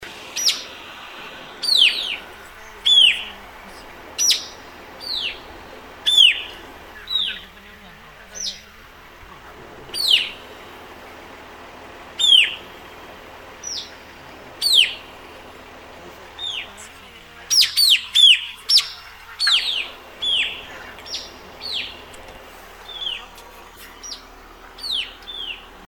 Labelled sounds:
White-capped Tanager (Sericossypha albocristata)
- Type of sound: call
- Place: LA COCHA-NARIÑO, Colombia
- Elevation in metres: 2815
- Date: 2012-06-10